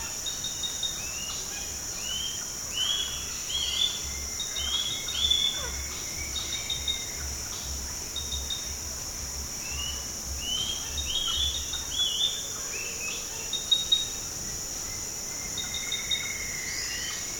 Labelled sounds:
Grey-crowned Flatbill (Tolmomyias poliocephalus)